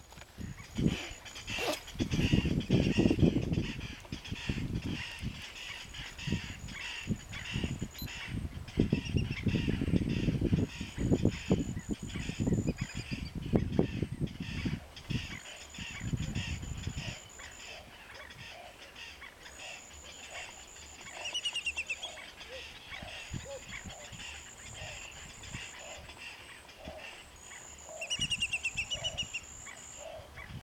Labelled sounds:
Mangrove Rail (Rallus longirostris)
- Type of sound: song
- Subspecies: berryorum
- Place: Salinera San Ramón, Depto. La Unión, El Salvador
- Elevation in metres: 3
- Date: 2013-04-06 18:30
- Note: Clapper Rail(s) are grunting throughout the recording, in the distance. Closer to the recorder is a Whimbrel and a Black-necked Stilt. Recording unmodified. Avicennia mangrove swamp (dense low mangrove trees) near salt pans. Three pairs giving "grunting duet"; this recording was of the closest pair. The birds started calling at 6:15 pm and finished just after 6:30 pm. We (John van Dort, Roselvy Juárez and I) had been playing tapes of another subspecies a short time earlier from several hundred meters away. This recording documents this species for the first time in the country of El Salvador